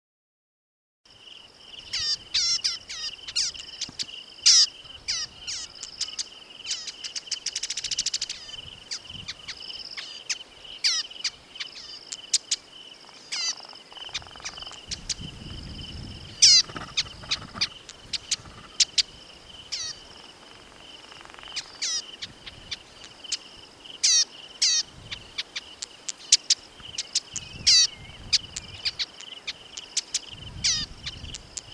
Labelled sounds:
Rock-loving Cisticola (Cisticola emini)
- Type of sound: call, song
- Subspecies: emini
- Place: Gembe Hills, Kenya
- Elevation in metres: 1500
- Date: 2017-11-27 09:40
- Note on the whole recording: Very local in this area among much more numerous C. woosnami. Aggressive response to playback of C. e. petrophilus from Nigeria (XC18903)